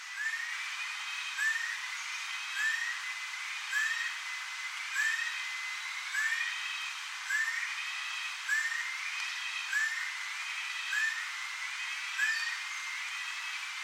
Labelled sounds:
Rufous-collared Kingfisher (Actenoides concretus)
- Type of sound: call
- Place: Krung Ching, Nopphitam District, Nakhon Si Thammarat, Thailand
- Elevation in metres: 170
- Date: 2015-02-04 06:00